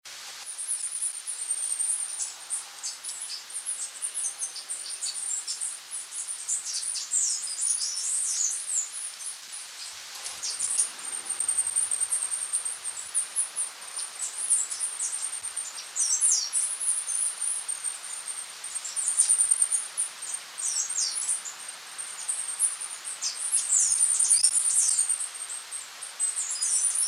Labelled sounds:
White-browed Brushfinch (Arremon torquatus)
- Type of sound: song
- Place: Locotal, La Siberia, Santa Cruz, Bolivia
- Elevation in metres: 2500
- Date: 2021-02-21 12:01
- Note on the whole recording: DCB 825-4a, In dense scrub, close to the ground, in the border of forest